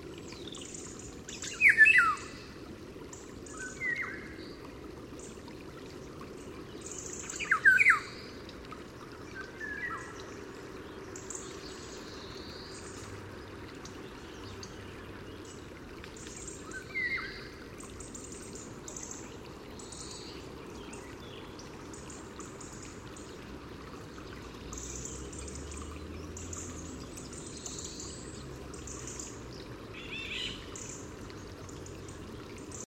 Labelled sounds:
Eurasian Golden Oriole (Oriolus oriolus)